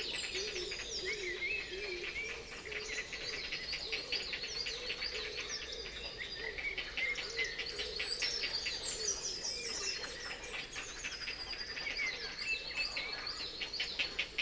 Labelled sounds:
Grey Heron (Ardea cinerea)